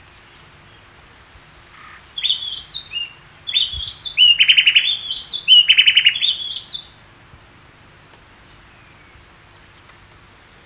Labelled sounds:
Bay Wren (Cantorchilus nigricapillus)
- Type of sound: song